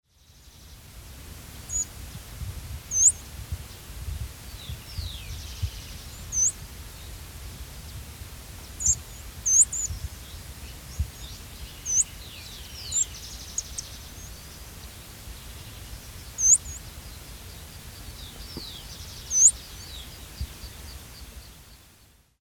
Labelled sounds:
Tucuman Mountain Finch (Poospiza baeri)
- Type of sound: call
- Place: Salta: Finca El Candado, Argentina
- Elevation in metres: 2920
- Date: 2012-11-11 07:45
- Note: Adult